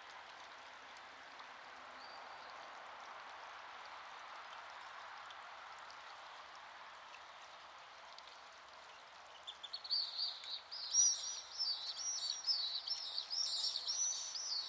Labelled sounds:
Pallid Swift (Apus pallidus)